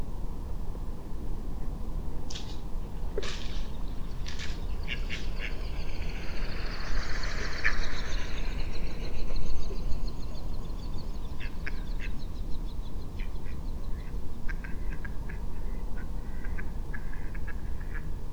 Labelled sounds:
Mallard (Anas platyrhynchos)
- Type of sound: flight call, nocturnal flight call
- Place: Arrondissement du Blanc (near Saint-Michel-en-Brenne), Indre, Centre-Val de Loire, France
- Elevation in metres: 100
- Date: 2023-11-26 07:18